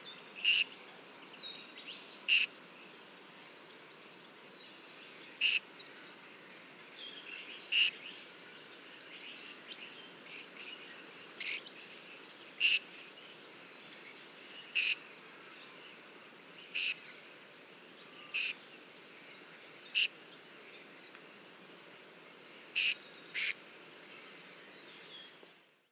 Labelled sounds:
Purple-crowned Lorikeet (Parvipsitta porphyrocephala)
- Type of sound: call